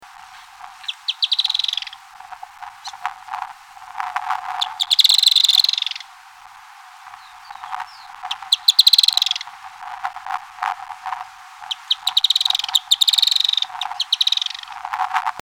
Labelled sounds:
Firewood-gatherer (Anumbius annumbi)
- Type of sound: song
- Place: Serra da Canastra, Minas Gerais, Brazil
- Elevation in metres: 1500
- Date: 2015-12-20 10:00